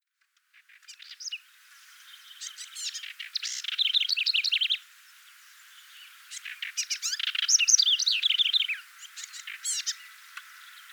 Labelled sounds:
House Wren (Troglodytes aedon)
- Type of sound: call, song
- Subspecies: tecellatus
- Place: Rura A-13 -- Valle del rio Lluta, XV Region, Chile
- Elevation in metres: 160
- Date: 2019-08-04 11:30